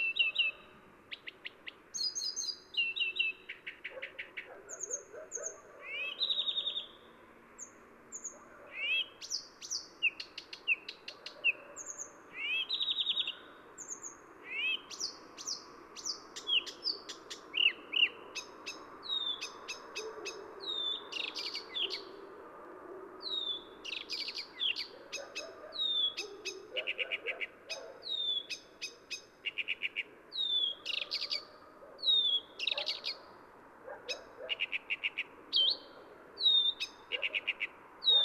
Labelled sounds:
Blyth's Reed Warbler (Acrocephalus dumetorum)
- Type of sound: song